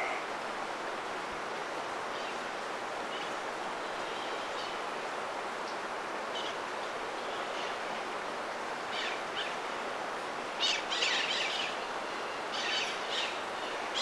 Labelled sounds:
Andean Cock-of-the-rock (Rupicola peruvianus)
- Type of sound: song